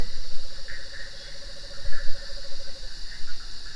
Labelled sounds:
Long-tufted Screech Owl (Megascops sanctaecatarinae)
- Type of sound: song
- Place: Ribeirão Grande, Ribeirão Grande, São Paulo, Brazil
- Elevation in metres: 700
- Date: 2015-04-24 21:00